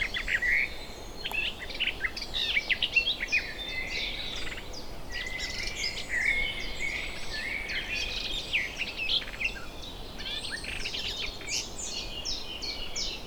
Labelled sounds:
Garden Warbler (Sylvia borin)
- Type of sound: song